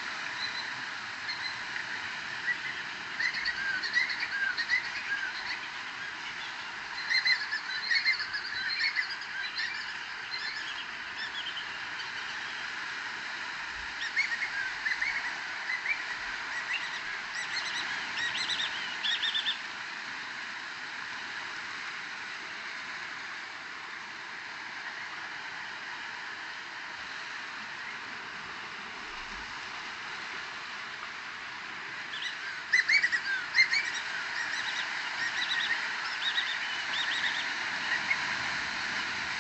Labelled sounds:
Barolo Shearwater (Puffinus baroli)